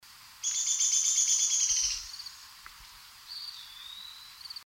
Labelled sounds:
Downy Woodpecker (Dryobates pubescens)
- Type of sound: call
- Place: Stony Creek Metropark, Macomb County, Michigan, United States
- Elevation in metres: 240
- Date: 2015-06-12 09:00